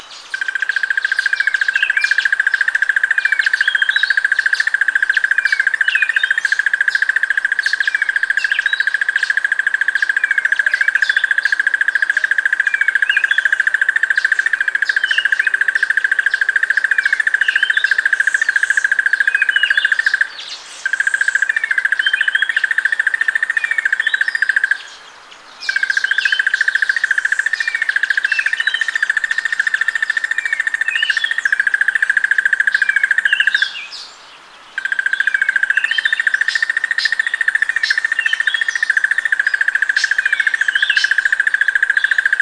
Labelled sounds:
Crested Barbet (Trachyphonus vaillantii)
- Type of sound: song
- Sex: male
- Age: adult
- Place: City of Johannesburg Metropolitan Municipality (near Sandton), City of Johannesburg Metropolitan Municipality, Gauteng, South Africa
- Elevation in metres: 1500
- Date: 2022-11-16 06:30